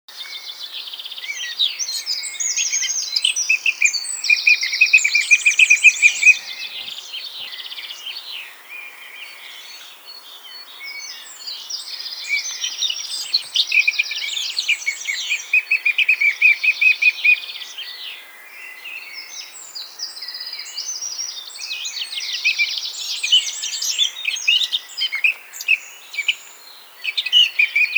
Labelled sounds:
Eurasian Blackcap (Sylvia atricapilla)
- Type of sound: song, until now never heard, very special motive
- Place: Emmetten, Nidwalden, Nidwalden, Switzerland
- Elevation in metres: 850
- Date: 2015-04-25 5:50